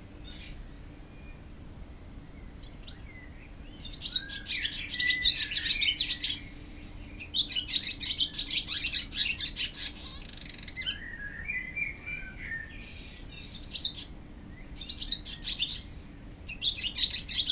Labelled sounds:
Barn Swallow (Hirundo rustica)
- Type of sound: song